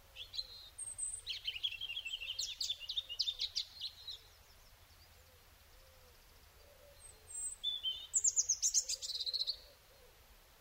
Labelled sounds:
European Robin (Erithacus rubecula)
- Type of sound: song